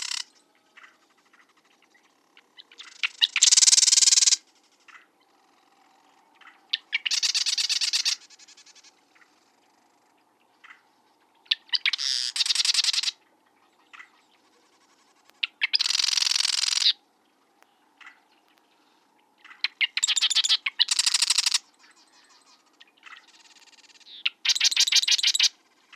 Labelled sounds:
Marsh Wren (Cistothorus palustris)
- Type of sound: song